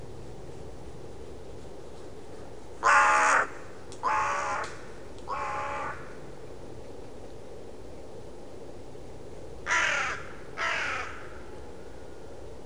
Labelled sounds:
Carrion Crow (Corvus corone)
- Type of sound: call, flight call, wing beat
- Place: Les préjaudes (near Feuguerolles-Bully), Calvados, Normandy, France
- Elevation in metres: 40
- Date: 2024-03-30 05:22